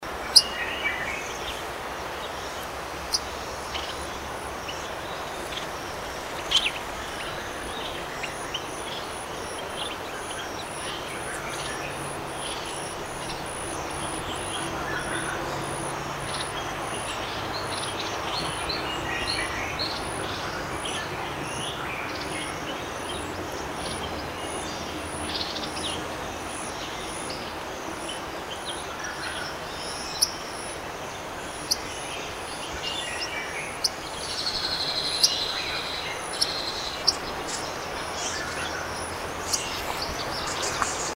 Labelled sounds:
Western Bluebill (Spermophaga haematina)
- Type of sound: call
- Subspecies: pustulata
- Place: Limbe Botanical Garden, Limbe, Cameroon
- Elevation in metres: 0
- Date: 2012-04-07
- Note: calling from underneath a canopy flowerbed as it moved about the flowerpots